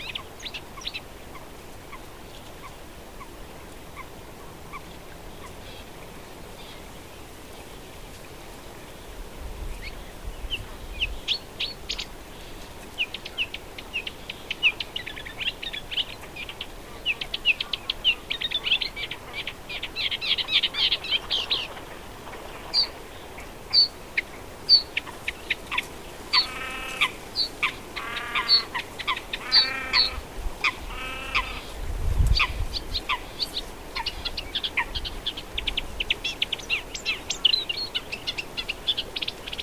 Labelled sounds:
Eurasian Reed Warbler (Acrocephalus scirpaceus)